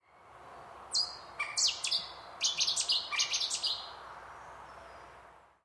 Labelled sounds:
Cetti's Warbler (Cettia cetti)
- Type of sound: song
- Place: Peyrolles-en-Provence, Bouches-du-Rhône, Provence-Alpes-Côte d'Azur, France
- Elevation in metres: 200
- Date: 2015-04-30 09:00